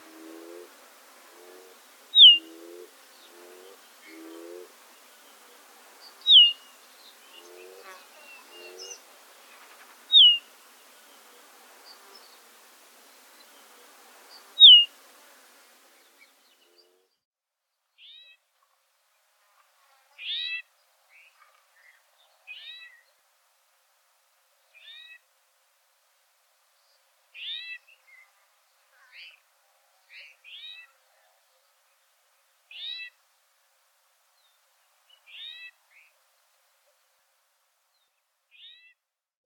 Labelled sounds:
Cape Longclaw (Macronyx capensis)
- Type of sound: call
- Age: adult
- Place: JB Marks Local Municipality (near Klipplaatdrif), Southern DC, North West, South Africa
- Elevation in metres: 1400
- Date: 2022-01-09 14:00
- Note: Calling from recently flooded grassy area